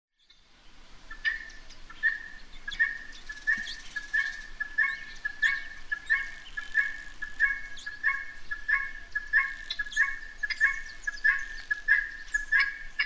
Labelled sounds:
Helmeted Guineafowl (Numida meleagris)
- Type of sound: song
- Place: Mole National Park, Ghana
- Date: 2022-03-17 07:00